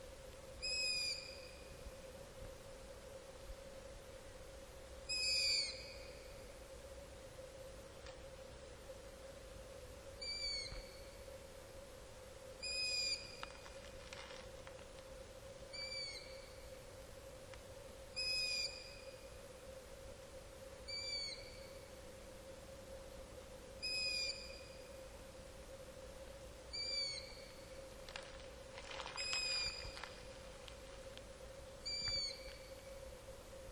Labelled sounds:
Long-eared Owl (Asio otus)